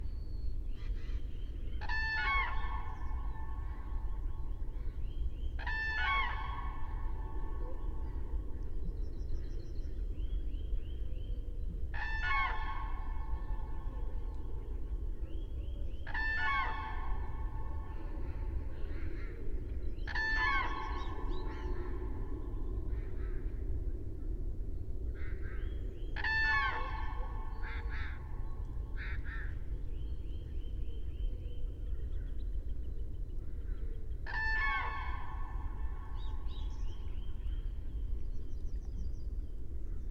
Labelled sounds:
Common Crane (Grus grus)
- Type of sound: Warning Call
- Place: Tyresta National Park, Sweden
- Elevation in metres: 20
- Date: 2012-03-26
- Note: A pair of newly arrived Cranes at a breeding site just at dawn